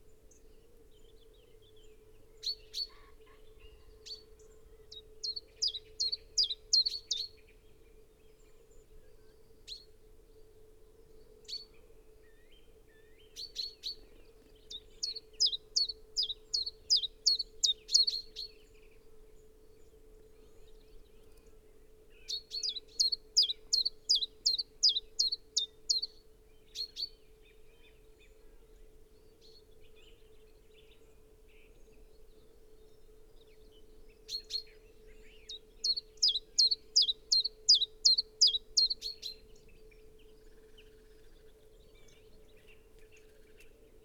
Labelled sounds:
Common Chiffchaff (Phylloscopus collybita)
- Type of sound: song